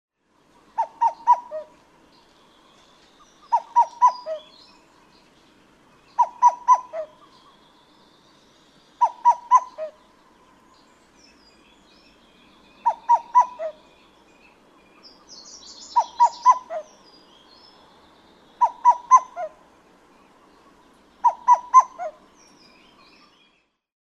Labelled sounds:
Madagascar Cuckoo (Cuculus rochii)
- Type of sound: song
- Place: Ranomafana National Park, Fianarantsoa, Madagascar
- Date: 2012-10-22 09:00